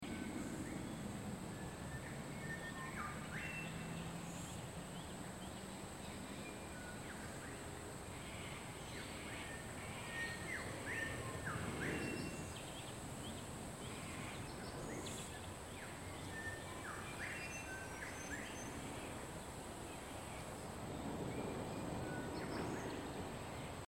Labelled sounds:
Grey Shrikethrush (Colluricincla harmonica)
- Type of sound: call
- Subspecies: harmonica
- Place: Mudgeeraba, Queensland, Australia
- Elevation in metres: 10
- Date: 2014-12-24 07:30
- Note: Several birds calling from a forest